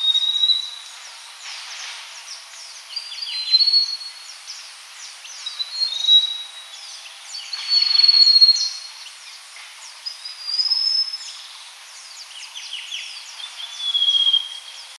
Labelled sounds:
Mountain Tailorbird (Phyllergates cucullatus)
- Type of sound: song